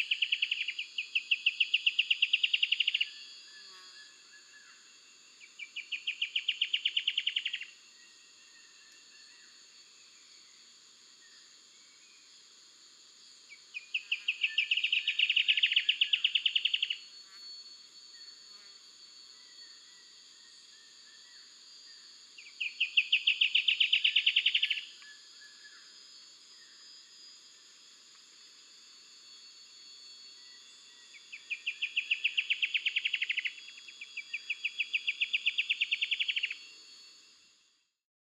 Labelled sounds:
Pygmy Antwren (Myrmotherula brachyura)
- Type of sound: song